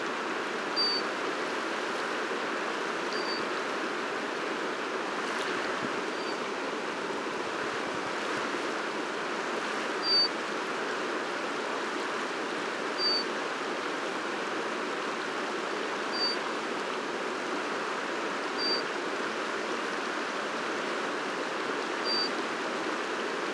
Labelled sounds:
Plumbeous Water Redstart (Phoenicurus fuliginosus)
- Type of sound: call
- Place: Salmon Center, Taiwan
- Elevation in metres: 1800
- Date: 2021-03-23 06:30